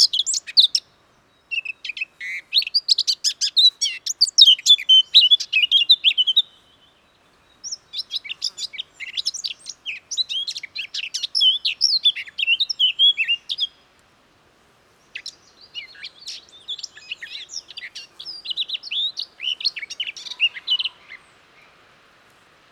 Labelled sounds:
Eurasian Blackcap (Sylvia atricapilla)
- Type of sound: song